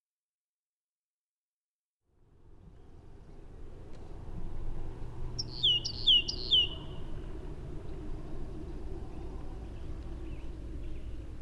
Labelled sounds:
Rock Wren (Salpinctes obsoletus)
- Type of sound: song
- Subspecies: obsoletus
- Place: Fraser-Fort George F, Fraser-Fort George, British Columbia, Canada
- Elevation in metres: 600
- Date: 2017-06-04 19:00
- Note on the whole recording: Rock Wren is a rare visitor to the area. The recording was made from the road with the bird visible ~20m away and above on a rocky slope over Eaglet Lake